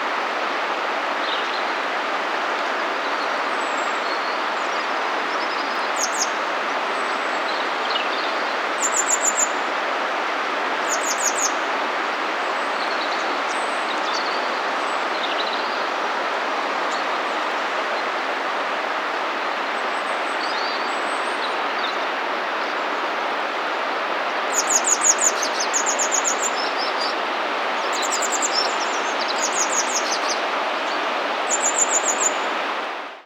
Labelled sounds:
Grey Wagtail (Motacilla cinerea)